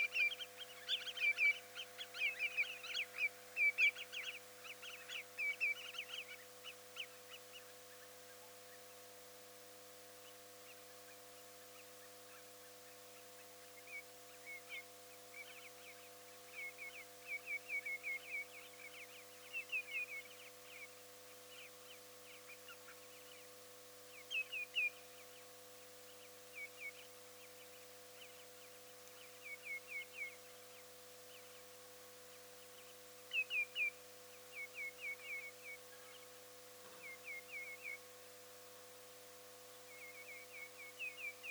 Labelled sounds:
Marsh Sandpiper (Tringa stagnatilis)
- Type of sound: nocturnal flight call